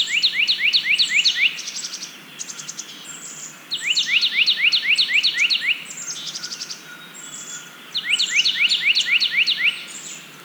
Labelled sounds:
Carolina Wren (Thryothorus ludovicianus)
- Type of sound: song